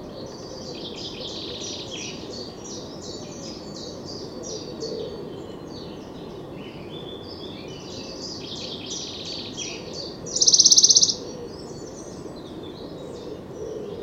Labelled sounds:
Western Bonelli's Warbler (Phylloscopus bonelli)
- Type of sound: song